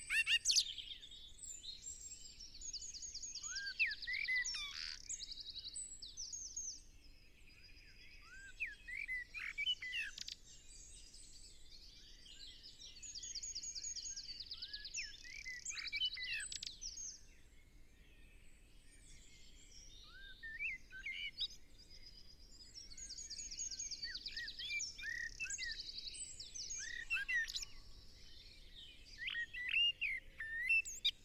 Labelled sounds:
Common Blackbird (Turdus merula)
- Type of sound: song